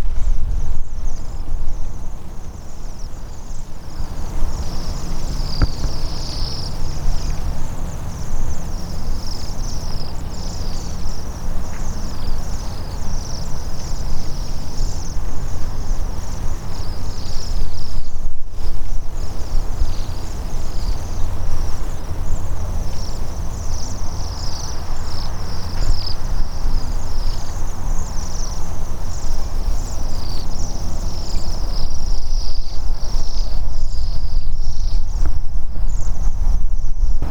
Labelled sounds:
Bohemian Waxwing (Bombycilla garrulus)
- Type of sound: call